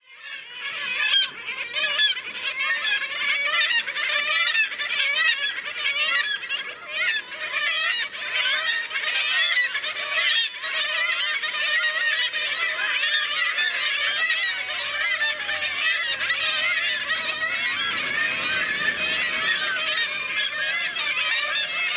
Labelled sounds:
Black-legged Kittiwake (Rissa tridactyla)
- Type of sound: call
- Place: Nyksund, Øksnes, Nordland, Norway
- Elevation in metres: 20
- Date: 2021-06-09 17:40